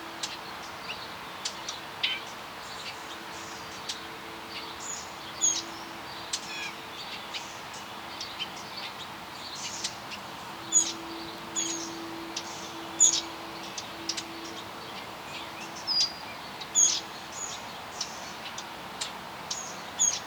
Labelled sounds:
Eurasian Blackcap (Sylvia atricapilla)
- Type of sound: begging call